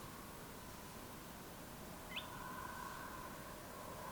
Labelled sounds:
Spotted Crake (Porzana porzana)
- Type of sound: nocturnal flight call
- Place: Ulrum, Het Hogeland, Groningen, Netherlands
- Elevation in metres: 0
- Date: 2022-08-21 01:25
- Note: Recorder: Zoom H6 Editing: Audacity (High-pass filter 250Hz/6dB, sound normalized to -30dB)